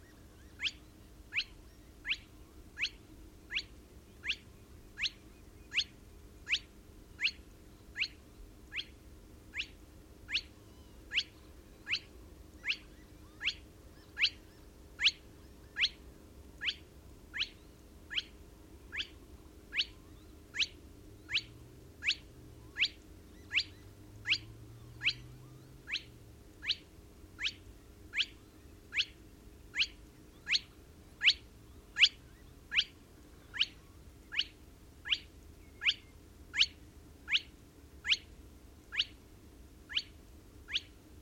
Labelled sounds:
Spotted Crake (Porzana porzana)
- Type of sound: song
- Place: Wicken Fen, Cambridgeshire, England, United Kingdom
- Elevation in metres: 0
- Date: 2014-05-15 22:00
- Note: Selection of a several minute long recording sequence